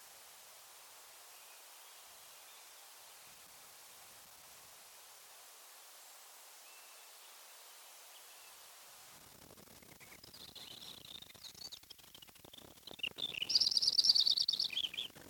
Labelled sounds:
Lincoln's Sparrow (Melospiza lincolnii)
- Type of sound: song